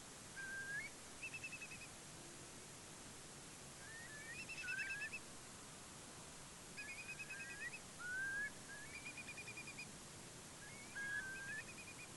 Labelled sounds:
Eurasian Curlew (Numenius arquata)
- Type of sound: nocturnal flight call